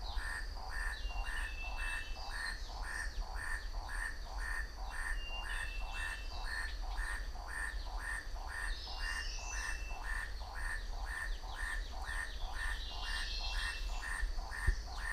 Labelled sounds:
White-striped Forest Rail (Rallicula leucospila)